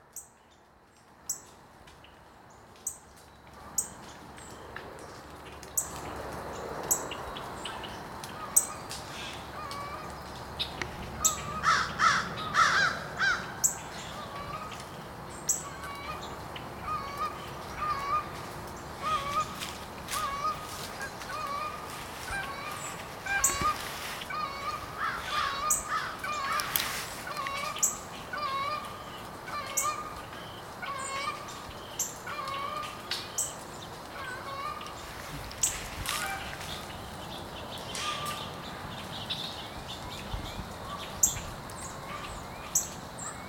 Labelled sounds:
Northern Cardinal (Cardinalis cardinalis)
- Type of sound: call
- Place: Ernest Oros Nature Preserve, Avenel, New Jersey, United States
- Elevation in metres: 0
- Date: 2019-10-12 08:00